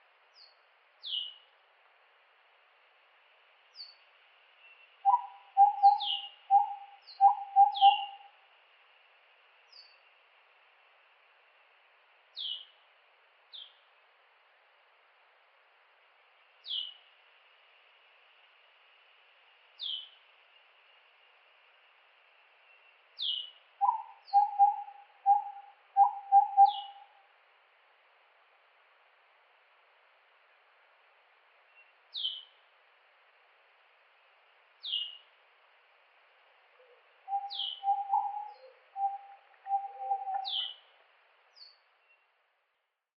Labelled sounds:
Sunda Owlet (Taenioptynx sylvaticus)
- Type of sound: song